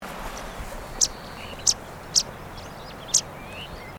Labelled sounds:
Paddyfield Pipit (Anthus rufulus)
- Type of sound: call
- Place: Sangti Valley, Arunachal Pradesh, India
- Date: 2009-02-10